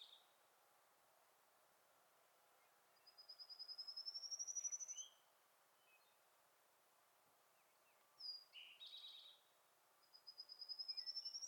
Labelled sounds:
Prairie Warbler (Setophaga discolor)
- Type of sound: song